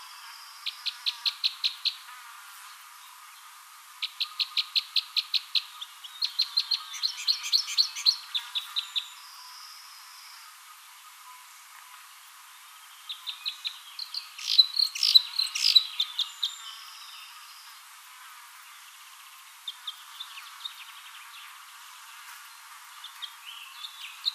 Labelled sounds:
Red Crossbill (Loxia curvirostra)
- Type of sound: song
- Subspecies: balearica
- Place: Serra de Tramuntana (near Escorca), Illes Balears, Illes Balears, Spain
- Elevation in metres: 850
- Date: 2017-03-12 10:00